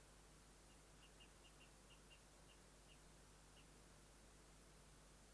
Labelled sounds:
Water Rail (Rallus aquaticus)
- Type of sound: nocturnal flight call
- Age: adult
- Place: Kinloch, Isle of Rum, Scotland, United Kingdom
- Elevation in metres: 10
- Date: 2021-04-14 02:00